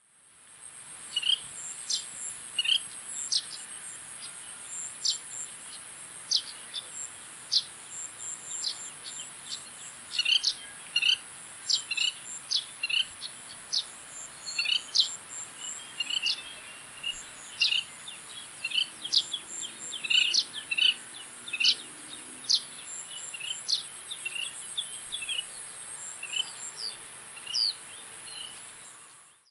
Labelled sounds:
Oriental Pratincole (Glareola maldivarum)
- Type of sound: call
- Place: Donkoi, Vientiane Prefecture, Laos
- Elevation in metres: 160
- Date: 2024-03-28 07:30
- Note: One or two birds calling while migrating; also Passer sp. in background